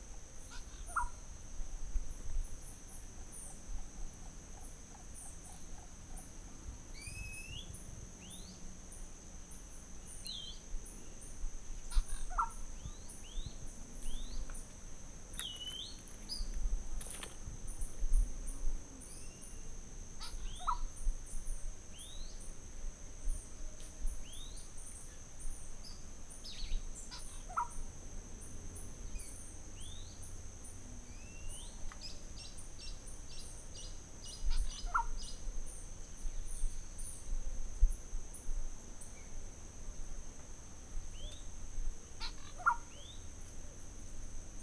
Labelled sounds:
Black-bellied Wren (Pheugopedius fasciatoventris)
- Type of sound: song